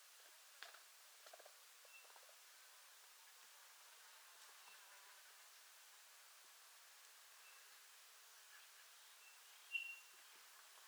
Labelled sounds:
Townsend's Solitaire (Myadestes townsendi)